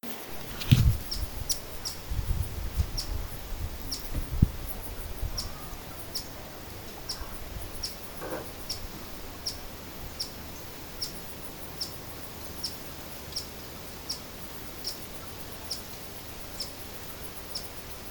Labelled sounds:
Plain-capped Starthroat (Heliomaster constantii)
- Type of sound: call
- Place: El Pedregal Nature Lodge, Álamos, Sonora, Mexico
- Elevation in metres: 420
- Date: 2019-09-28 12:00